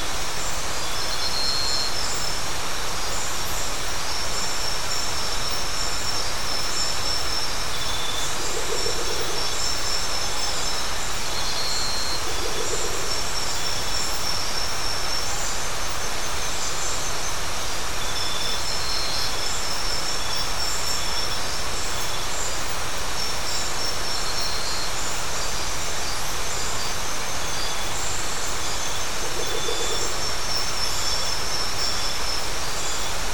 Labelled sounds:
Band-bellied Owl (Pulsatrix melanota)
- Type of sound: song